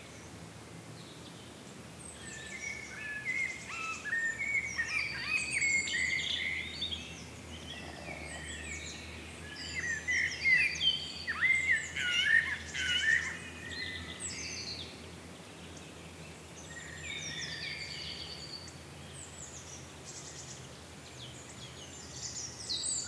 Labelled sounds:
Common Blackbird (Turdus merula)